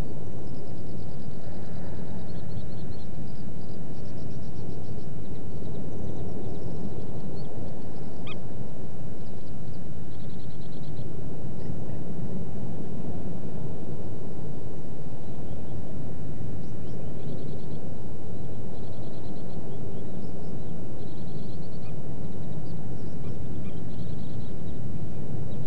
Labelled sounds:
Common Moorhen (Gallinula chloropus)
- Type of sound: nocturnal flight call